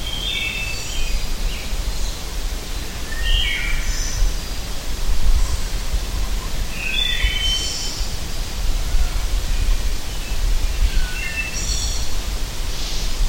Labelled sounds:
Wood Thrush (Hylocichla mustelina)
- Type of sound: song